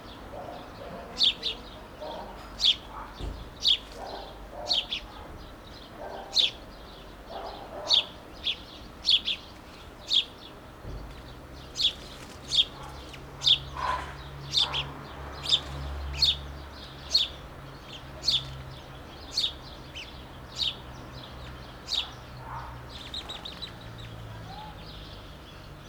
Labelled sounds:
House Sparrow (Passer domesticus)